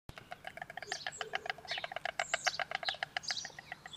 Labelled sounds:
White Stork (Ciconia ciconia)
- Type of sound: bill clapping
- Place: Brandenburg (near Tauche), Brandenburg, Germany
- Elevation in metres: 60
- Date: 2017-07-15 06:28